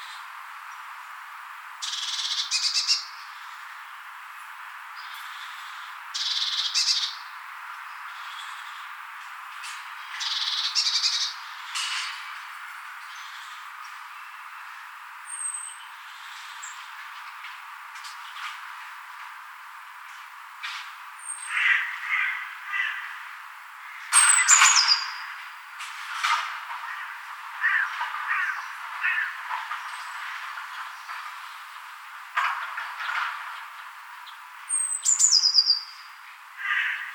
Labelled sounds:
Eurasian Blue Tit (Cyanistes caeruleus)